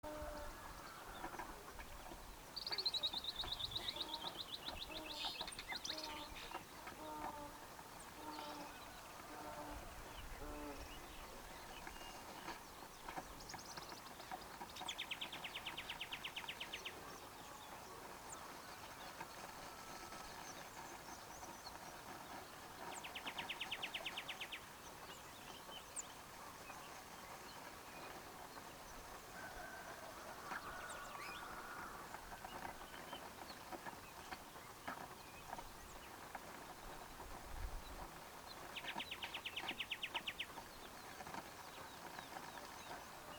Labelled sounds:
Western Rock Nuthatch (Sitta neumayer)
- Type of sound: call, song
- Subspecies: rupicola
- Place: Büzeyir, Lerik, Ardabil Province, Azerbaijan
- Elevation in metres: 1500
- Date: 2019-04-12 07:00